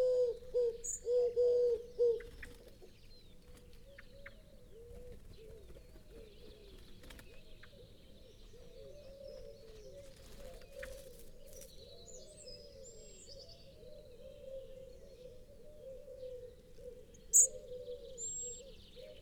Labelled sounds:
Eurasian Collared Dove (Streptopelia decaocto)